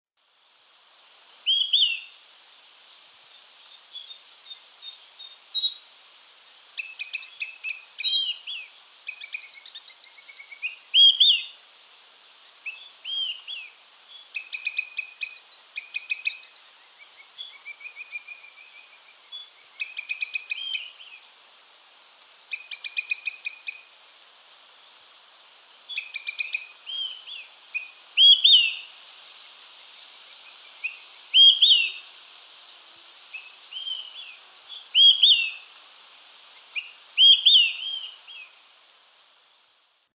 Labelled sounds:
Olive-sided Flycatcher (Contopus cooperi)
- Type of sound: call, song
- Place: Pichincha: Mindo area, Ecuador
- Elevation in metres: 1700